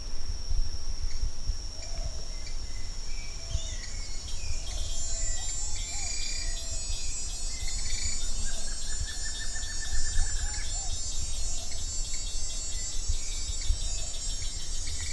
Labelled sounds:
Snethlage's Tody-Tyrant (Hemitriccus minor)
- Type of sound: song
- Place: Ipiranga do Norte, Mato Grosso, Brazil
- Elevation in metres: 340
- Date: 2021-10-12 07:00